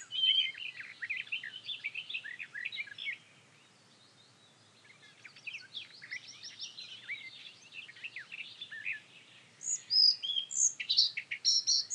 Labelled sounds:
Collared Flycatcher (Ficedula albicollis)
- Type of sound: song